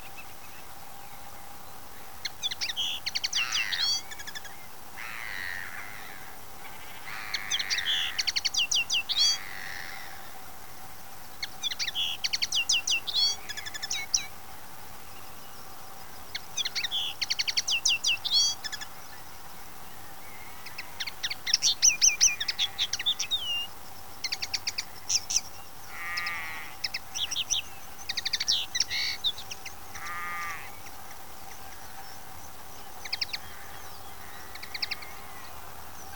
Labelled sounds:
Common Linnet (Linaria cannabina)
- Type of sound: song